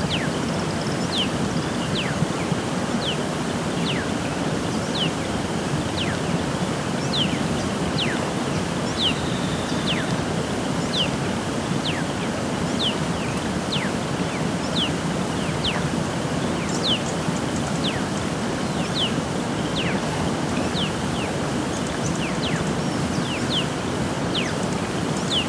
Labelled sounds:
Black-chested Mountain Tanager (Cnemathraupis eximia)
- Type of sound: dawn song